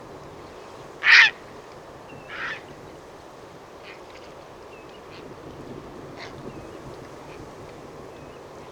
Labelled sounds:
Grey Heron (Ardea cinerea)
- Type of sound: call, flight call
- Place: Île-de-Sein, Finistère, Bretagne, France
- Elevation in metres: 0
- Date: 2020-09-10 08:00